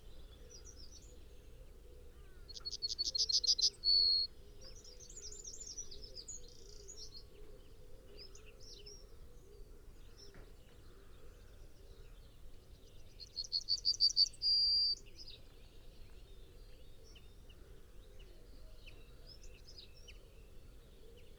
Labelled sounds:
Yellowhammer (Emberiza citrinella)
- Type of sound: song
- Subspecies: citrinella
- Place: Ryedale District (near Helperthorpe), North Yorkshire, England, United Kingdom
- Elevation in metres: 80
- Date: 2023-02-12 06:41